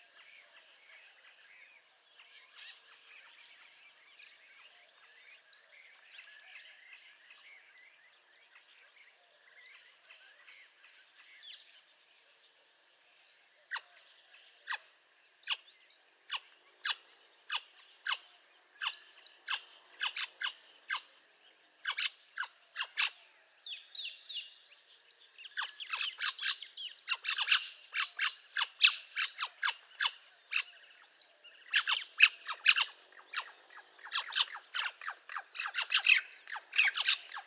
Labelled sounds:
Black-throated Magpie-Jay (Calocitta colliei)
- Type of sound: call